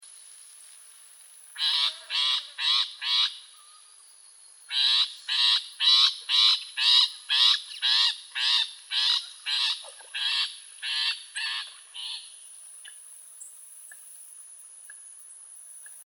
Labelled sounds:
Loggerhead Shrike (Lanius ludovicianus)
- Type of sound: call
- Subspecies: excubitorides
- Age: adult
- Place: San Bernardino National Wildlife Refuge, Cochise County, Arizona, United States
- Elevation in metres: 1100
- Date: 2020-08-30 12:13
- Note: perched high on a cottonwood